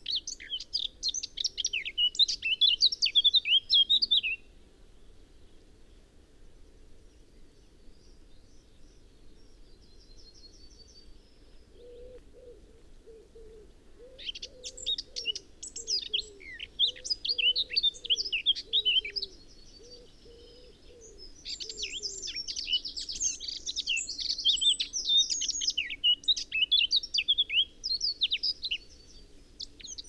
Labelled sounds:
Eurasian Blackcap (Sylvia atricapilla)
- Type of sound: song